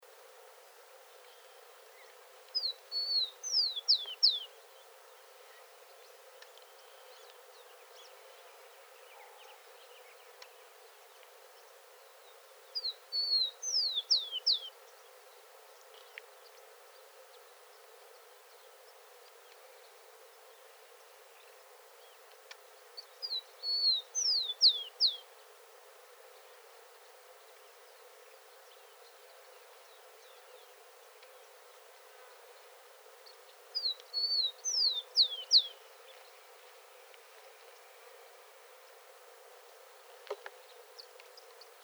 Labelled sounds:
Rufous-collared Sparrow (Zonotrichia capensis)
- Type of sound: song
- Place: Parna Caparaó, Alto Caparaó, Minas Gerais, Brazil
- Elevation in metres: 2197
- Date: 2016-10-28 08:00